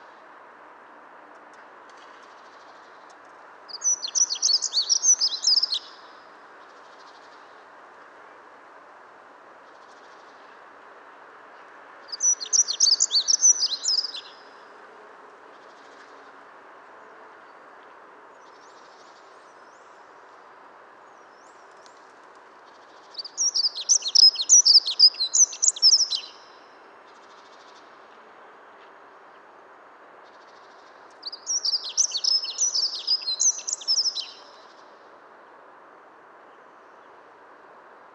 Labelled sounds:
Dunnock (Prunella modularis)
- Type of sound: song